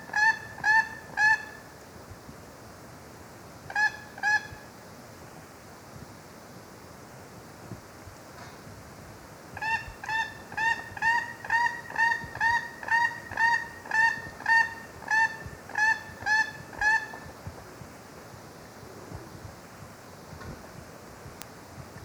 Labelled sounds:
Plate-billed Mountain Toucan (Andigena laminirostris)
- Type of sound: call